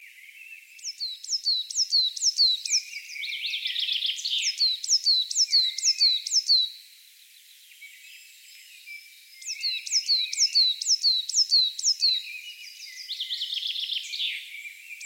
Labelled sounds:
Coal Tit (Periparus ater)
- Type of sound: song
- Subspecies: ater
- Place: Eriz, Thun District, Canton of Bern, Switzerland
- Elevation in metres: 1300
- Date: 2015-04-26 17:00